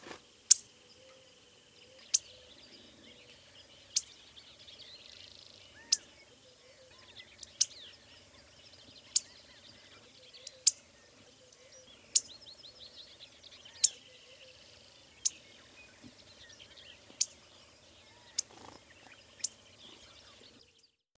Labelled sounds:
Lazuli Bunting (Passerina amoena)
- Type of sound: call